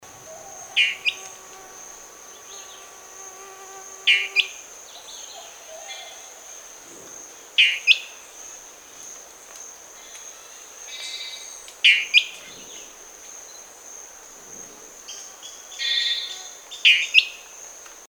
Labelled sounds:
Dwarf Tyrant-Manakin (Tyranneutes stolzmanni)
- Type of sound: canto
- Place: Zona Rural, Parecis-RO, Rondônia, Brazil
- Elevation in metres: 325
- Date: 2013-11-29 14:30